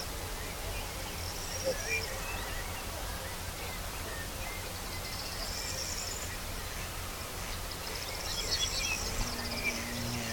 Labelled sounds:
Common Cuckoo (Cuculus canorus)
- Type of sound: song